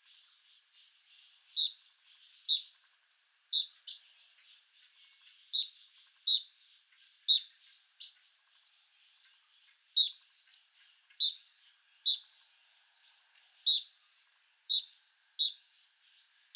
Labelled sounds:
Canyon Wren (Catherpes mexicanus)
- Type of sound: call